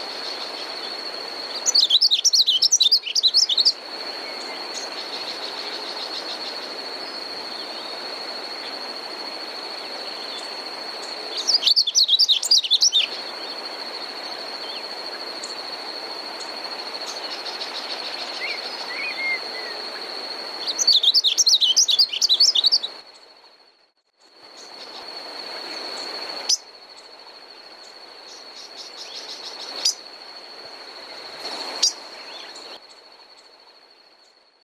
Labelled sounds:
Glaucous-blue Grosbeak (Cyanoloxia glaucocaerulea)